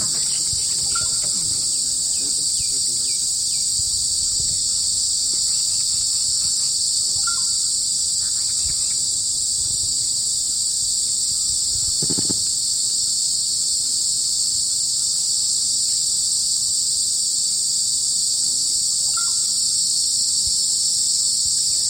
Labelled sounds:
Rufous Treepie (Dendrocitta vagabunda)
- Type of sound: call
- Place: Pench NP, Seoni, Madhya Pradesh, India
- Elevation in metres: 460
- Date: 2011-05-28 08:00